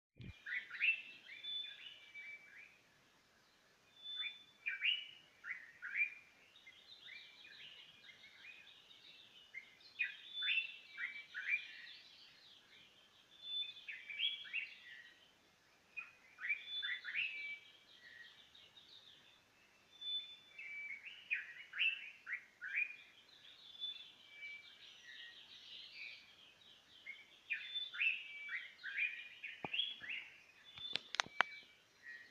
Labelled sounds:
Dark-capped Bulbul (Pycnonotus tricolor)
- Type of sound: call, song
- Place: Rubondo island NP, Tanzania
- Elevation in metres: 1300
- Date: 2019-06-19 06:40